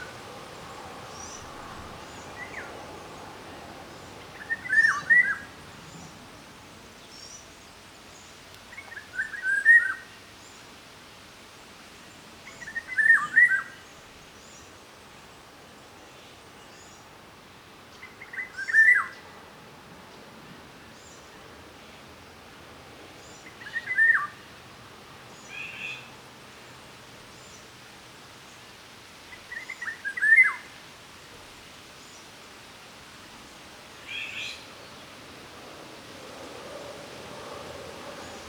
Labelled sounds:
Eurasian Golden Oriole (Oriolus oriolus)